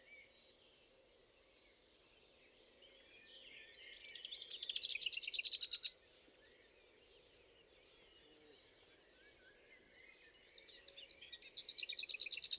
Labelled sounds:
Lesser Whitethroat (Curruca curruca)
- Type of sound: song